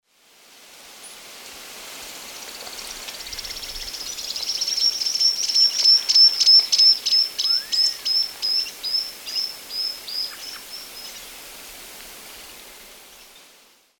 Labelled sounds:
Line-cheeked Spinetail (Cranioleuca antisiensis)
- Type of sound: call
- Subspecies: antisiensis
- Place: Loja: Bosque de Hanne, 2 km WSW Utuana, Ecuador
- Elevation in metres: 2500